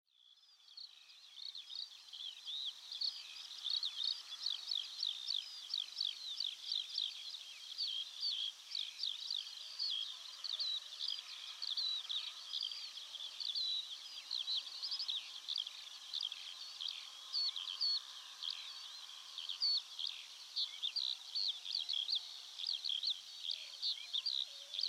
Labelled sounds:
Eurasian Skylark (Alauda arvensis)
- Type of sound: song
- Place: Gréolières, Alpes-Maritimes, Provence-Alpes-Côte d'Azur, France
- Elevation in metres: 1100
- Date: 2014-07-20 05:30